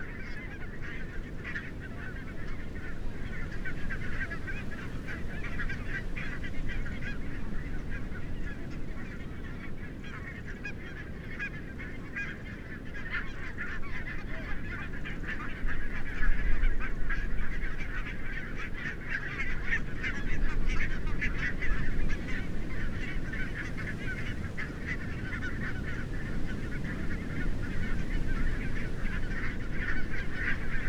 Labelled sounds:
Barnacle Goose (Branta leucopsis)